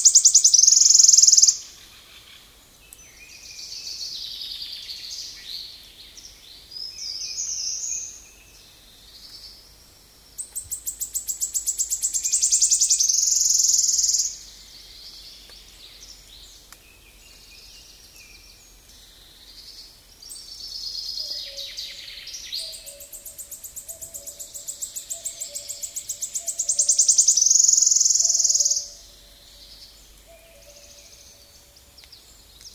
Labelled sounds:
Wood Warbler (Phylloscopus sibilatrix)
- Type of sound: song